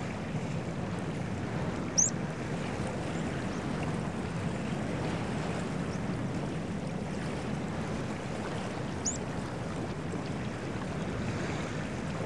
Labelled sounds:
European Rock Pipit (Anthus petrosus)
- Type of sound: flight call